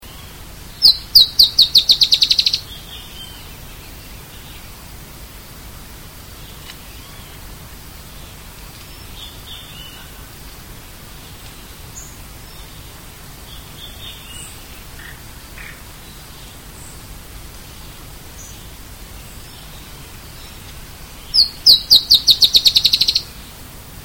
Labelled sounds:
Dusky-tailed Antbird (Drymophila malura)
- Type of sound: song
- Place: Parque Estadual Intervales, SP, Brazil
- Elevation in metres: 830
- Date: 2005-12-10 12:20
- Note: in secondary growth